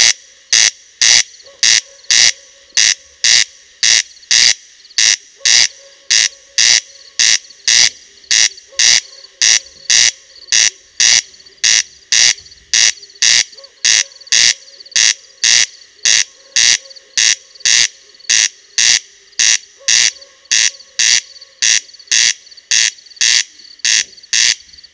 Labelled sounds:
Corn Crake (Crex crex)
- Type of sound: song